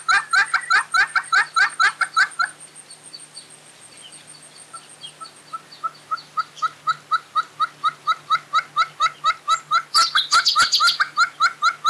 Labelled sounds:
Western Red-billed Hornbill (Tockus kempi)
- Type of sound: song